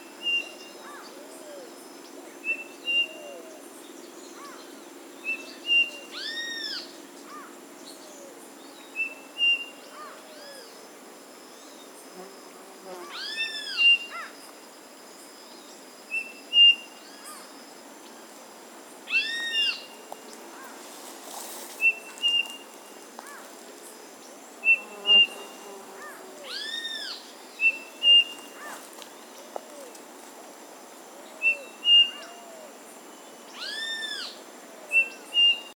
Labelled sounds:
Striped Cuckoo (Tapera naevia)
- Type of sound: call